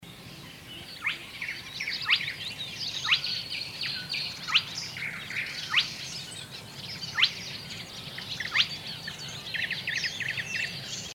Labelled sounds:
Spotted Crake (Porzana porzana)
- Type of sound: song
- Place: Porsemosen, Denmark
- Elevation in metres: 10
- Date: 1982-05-14